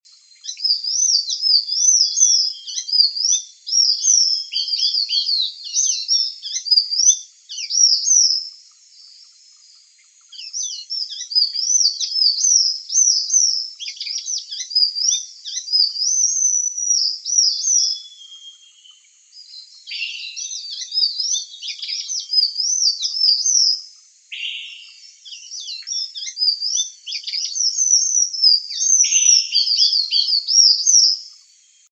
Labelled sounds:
Rufous-browed Flycatcher (Anthipes solitaris)
- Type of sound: song
- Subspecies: submoniliger
- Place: Deo Nui San Pass, Di Linh, Vietnam
- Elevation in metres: 1200
- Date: 2010-03-07